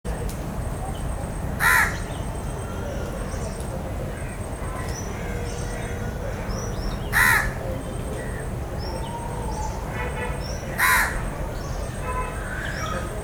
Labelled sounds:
House Crow (Corvus splendens)
- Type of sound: call
- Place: Bardez (near Calangute), North Goa, Goa, India
- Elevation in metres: 10
- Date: 2014-11-20 12:30